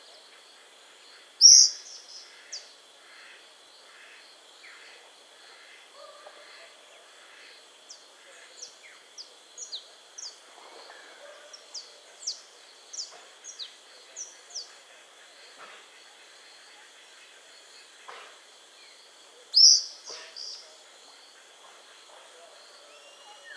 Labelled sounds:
Greenish Elaenia (Myiopagis viridicata)
- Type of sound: call, song
- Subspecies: pallens
- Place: Mana Dulce, Cundinamarca, Colombia
- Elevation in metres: 380
- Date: 2020-04-06 17:00